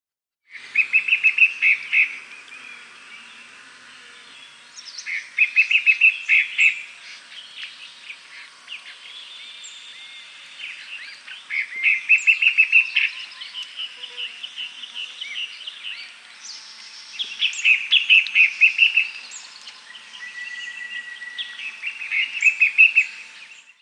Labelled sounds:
Flavescent Bulbul (Pycnonotus flavescens)
- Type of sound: song
- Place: Doi Pha Hom Pok National Park, Fang, Chiang Mai, Thailand
- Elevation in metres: 1700
- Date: 2016-03-03 09:30